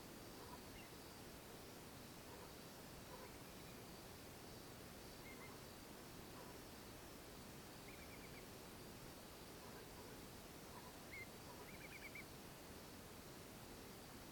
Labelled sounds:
Eurasian Whimbrel (Numenius phaeopus)
- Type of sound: nocturnal flight call
- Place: Plaça Vila VNG - Catalunya, Spain
- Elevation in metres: 20
- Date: 2020-07-18 03:14